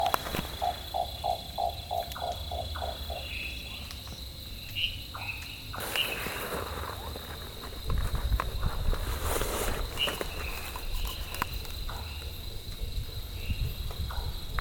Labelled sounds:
Large-tailed Nightjar (Caprimulgus macrurus)
- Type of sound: call
- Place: ijen east java, Indonesia
- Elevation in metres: 1500
- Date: 2017-09-05 19:00